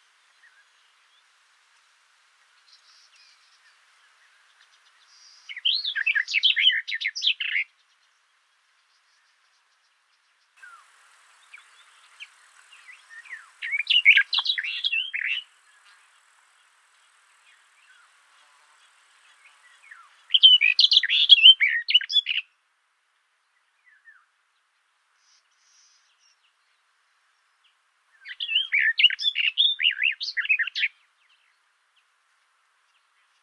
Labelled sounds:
Barred Warbler (Curruca nisoria)